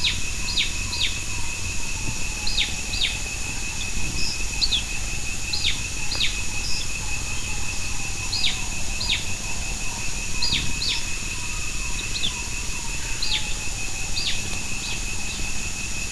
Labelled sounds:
Dot-winged Antwren (Microrhopias quixensis)
- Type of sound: song